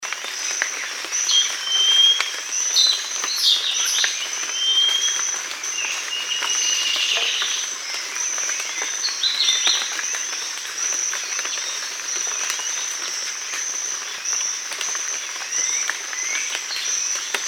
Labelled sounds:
Tawny-crowned Greenlet (Tunchiornis ochraceiceps)
- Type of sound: song
- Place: Cristalino Jungle Lodge, MT, Brazil
- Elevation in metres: 260
- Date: 2003-11-27 05:48